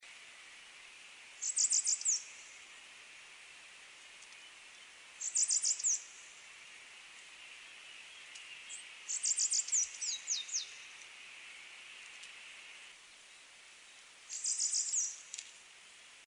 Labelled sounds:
Rusty Flowerpiercer (Diglossa sittoides)
- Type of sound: song
- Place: Tariquia, Los Pinos, Tarija, Bolivia
- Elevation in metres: 2600
- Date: 2005-01-20 17:00